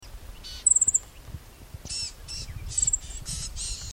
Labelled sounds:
Pink-throated Twinspot (Hypargos margaritatus)
- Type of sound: call
- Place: Mkuze Game Reserve, South Africa
- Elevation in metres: 30
- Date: 2010-07-06 9:40